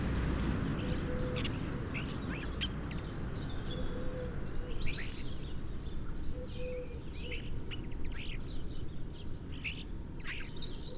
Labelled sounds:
Common Starling (Sturnus vulgaris)
- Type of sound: call, flight call, mimicry/imitation, song
- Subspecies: vulgaris
- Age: adult
- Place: Ryedale District (near Helperthorpe), North Yorkshire, England, United Kingdom
- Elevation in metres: 80
- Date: 2021-01-22 08:37
- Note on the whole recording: Starling call ... dp a4060s in parabolic to MixPre3 ... not edited ... background noise